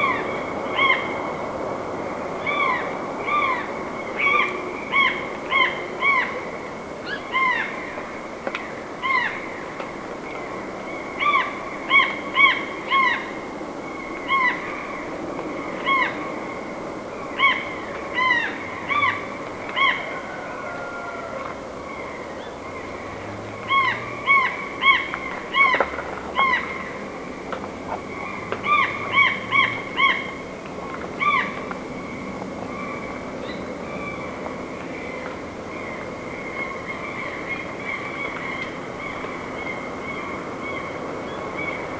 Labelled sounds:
Brown Jay (Psilorhinus morio)
- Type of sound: Dawn song?